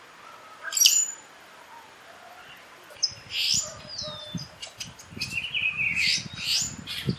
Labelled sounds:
Screaming Cowbird (Molothrus rufoaxillaris)
- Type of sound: call, song
- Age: adult
- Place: Reserva do Setor Sítio de Recreio Caraíbas-Goiânia, Goiás, Brazil
- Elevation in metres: 750
- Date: 2022-08-30 8:52